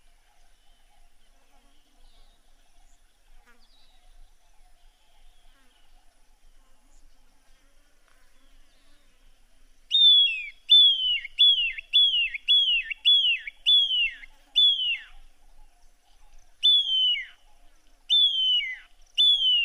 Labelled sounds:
Forbes's Plover (Charadrius forbesi)
- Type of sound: call